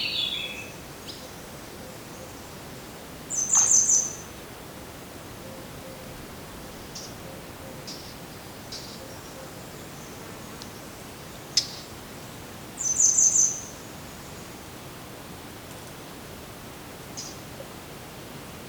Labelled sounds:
Grey Wagtail (Motacilla cinerea)
- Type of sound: call